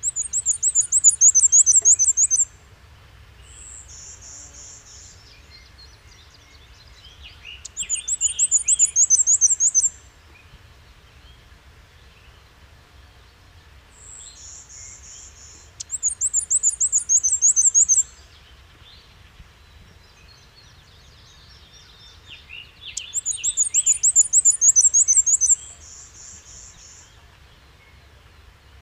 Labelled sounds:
Black-and-white Warbler (Mniotilta varia)
- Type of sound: song